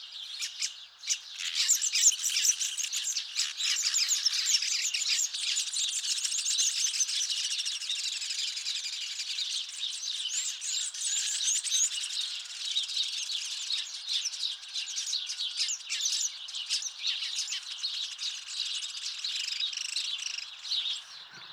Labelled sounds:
White-throated Towhee (Melozone albicollis)
- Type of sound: call
- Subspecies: albicollis
- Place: San Lorenzo Cacaotepec, San Lorenzo Cacaotepec, Oaxaca, Mexico
- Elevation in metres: 1600
- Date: 2021-04-11 07:00